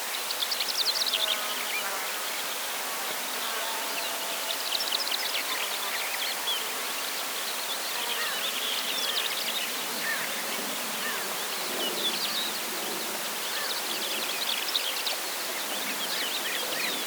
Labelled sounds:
Pin-tailed Sandgrouse (Pterocles alchata)
- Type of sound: call, flight call
- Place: Tudela (near Ablitas), Navarra, Navarra, Spain
- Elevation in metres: 380
- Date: 2018-07-03 07:00